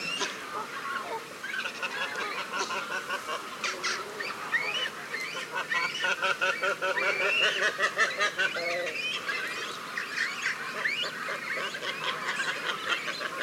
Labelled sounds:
Great Cormorant (Phalacrocorax carbo)
- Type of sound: call
- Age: adult, nestling
- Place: Great Britain, Essex, England, United Kingdom
- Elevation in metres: 20
- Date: 2021-08-06 05:30
- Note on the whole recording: This recording includes both adults calling and chicks begging. Many thanks to David Boyle for confirming the identification of the cormorant chick begging call. My original comments: I was recording the cormorants that can be heard in this recording but I would like to know what was making the higher pitched call that can be heard through much of the recording. I saw the cormorants but not sure whether I saw the source of the high pitched call; visibility wasn't very good. This is a reservoir in north Essex, UK and the cormorants were in trees bordering the water. This will be posted as cormorant but wanted an idea of the unknown mentioned above hence labelling it as unknown for now. Many thanks